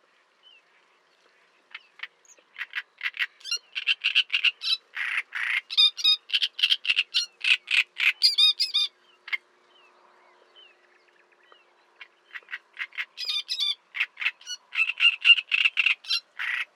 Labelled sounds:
Great Reed Warbler (Acrocephalus arundinaceus)
- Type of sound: song